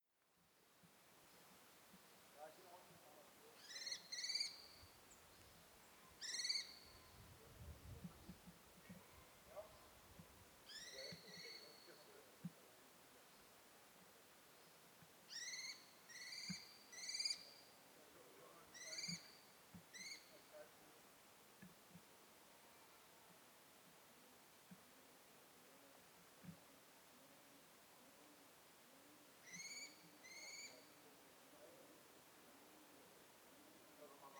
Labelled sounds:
Common Kestrel (Falco tinnunculus)
- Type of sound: call
- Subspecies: canariensis
- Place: Abona (near Arona), Santa Cruz de Tenerife, Canarias, Spain
- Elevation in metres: 600
- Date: 2016-04-10 17:30
- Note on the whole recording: ZOOM H2n ; High Pass Filter 800Hz 6db